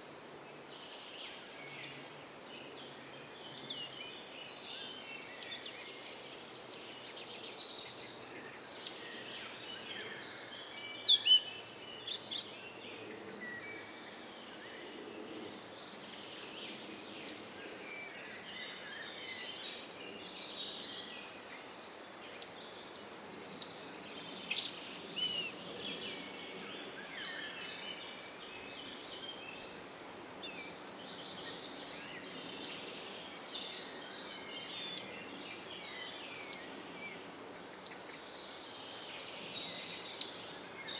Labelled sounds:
Collared Flycatcher (Ficedula albicollis)
- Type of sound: song